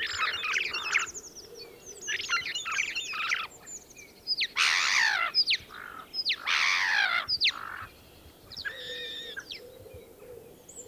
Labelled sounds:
Common Starling (Sturnus vulgaris)
- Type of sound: song